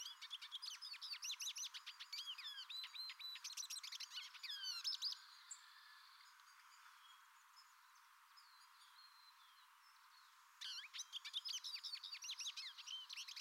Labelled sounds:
Yellow-rumped Siskin (Spinus uropygialis)
- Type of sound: song
- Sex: male
- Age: adult
- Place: Putre, Parinacota Province, Arica y Parinacota, Chile
- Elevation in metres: 3400
- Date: 2020-02-03 08:30